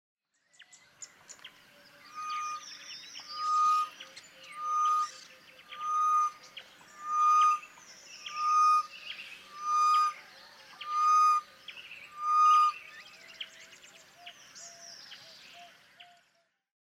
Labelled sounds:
Grey-headed Bushshrike (Malaconotus blanchoti)
- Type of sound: song
- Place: Same - Kisiwani road, Kilimanjaro, Tanzania
- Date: 2019-11-01 08:00